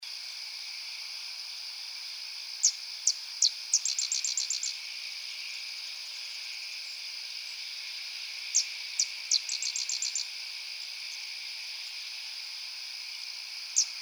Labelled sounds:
Sedge Wren (Cistothorus stellaris)
- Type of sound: song
- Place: Lower Moreland (near Huntingdon Valley), Montgomery, Pennsylvania, United States
- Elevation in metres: 40
- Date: 2012-08-31 05:54